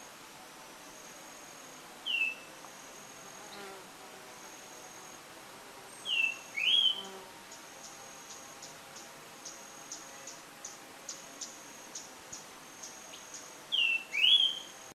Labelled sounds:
Sumatran Babbler (Pellorneum buettikoferi)
- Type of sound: song